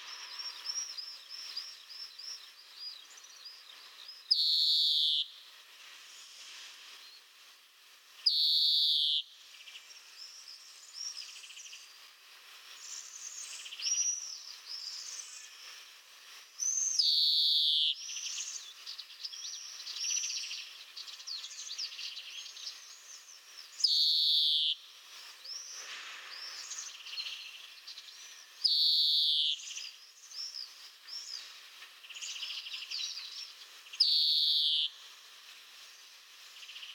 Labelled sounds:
European Greenfinch (Chloris chloris)
- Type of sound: call